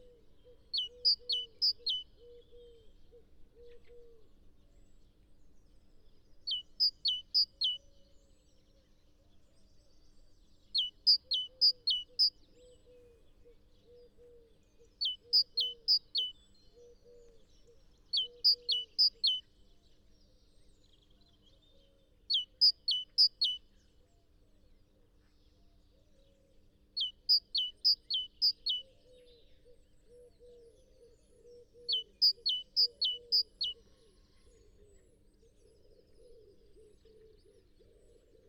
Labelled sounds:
Great Tit (Parus major)
- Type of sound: song